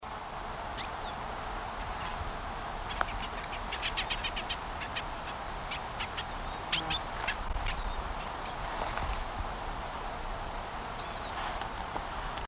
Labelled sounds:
Andean Siskin (Spinus spinescens)
- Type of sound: song
- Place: Pantanos del Quindio (Paramillo del Quindio), PN Los Nevados, Quindio, Colombia
- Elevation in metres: 4200
- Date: 1998-11-25 12:27